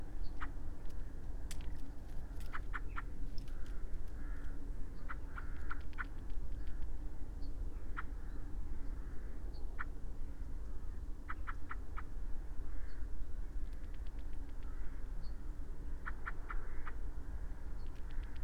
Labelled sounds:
Common Blackbird (Turdus merula)
- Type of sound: call
- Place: Ryedale District (near Helperthorpe), North Yorkshire, England, United Kingdom
- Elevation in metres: 80
- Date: 2016-11-28 08:01